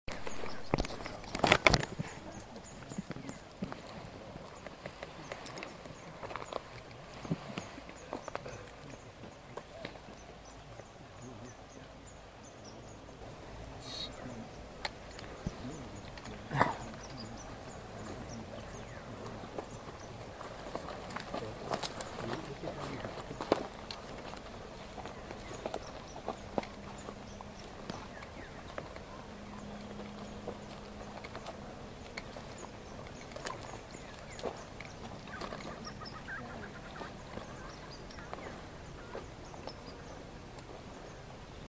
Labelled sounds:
Rufous Cisticola (Cisticola rufus)
- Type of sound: song
- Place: Mole NP, Kintampo South, Brong Ahafo, Ghana
- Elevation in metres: 120
- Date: 2014-04-02 07:30